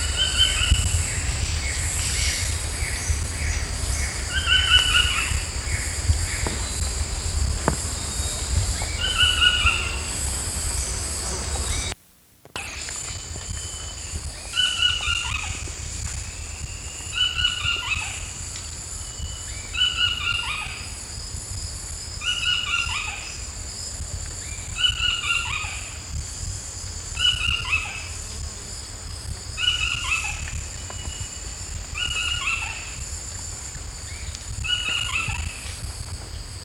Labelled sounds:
Buff-throated Foliage-gleaner (Automolus ochrolaemus)
- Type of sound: song